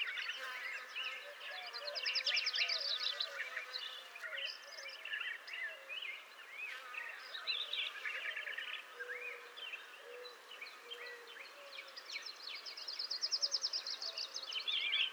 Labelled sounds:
Lincoln's Sparrow (Melospiza lincolnii)